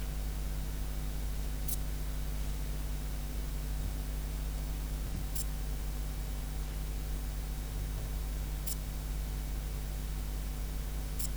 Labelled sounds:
Maquis Bush-cricket (Rhacocleis silvestrii)
- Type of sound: calling song
- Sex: male
- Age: adult
- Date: 2005-09-19 23:00
- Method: studio recording
- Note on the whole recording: original filename: PTSI0506uf.wav, Vibrationen?